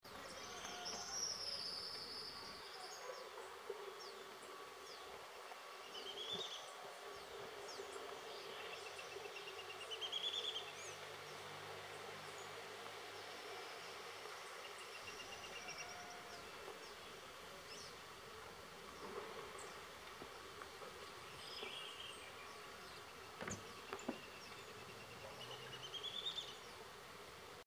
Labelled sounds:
Mouse-colored Tyrannulet (Phaeomyias murina)
- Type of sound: song
- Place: Fusagasugá, Cundinamarca, Barrio Manila, Colombia
- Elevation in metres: 1700
- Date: 2020-09-22 12:16